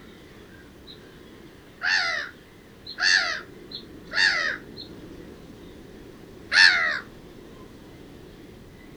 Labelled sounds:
Black-headed Gull (Chroicocephalus ridibundus)
- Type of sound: flight call
- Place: Hjälstaviken, Husby-Sjutolft, Uppland, Sweden
- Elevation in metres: 0
- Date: 2023-06-05 20:15
- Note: Flying past